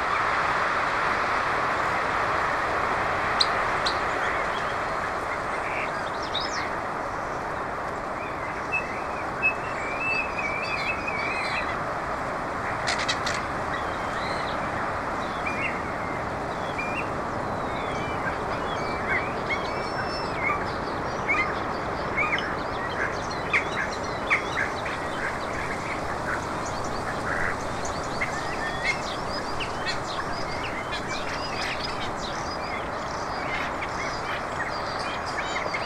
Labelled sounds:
Common Starling (Sturnus vulgaris)
- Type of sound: song